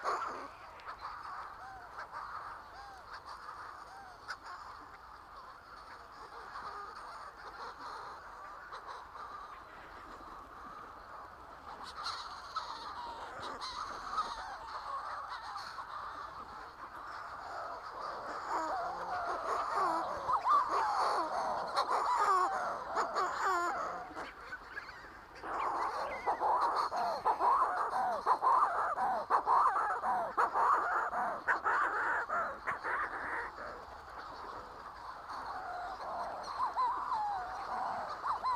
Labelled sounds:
Manx Shearwater (Puffinus puffinus)
- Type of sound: call